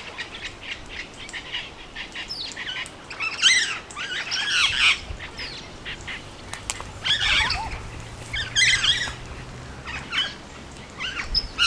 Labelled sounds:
White-fronted Amazon (Amazona albifrons)
- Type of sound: call